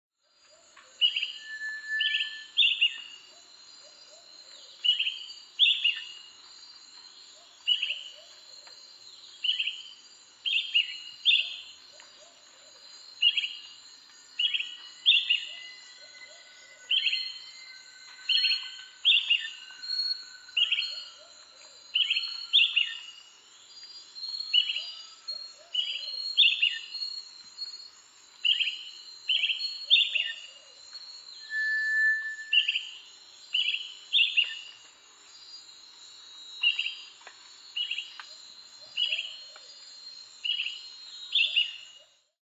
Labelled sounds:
Yellow-throated Flycatcher (Conopias parvus)
- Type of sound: dawn song
- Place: Colakreek, Para, Suriname
- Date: 2014-03-22 06:30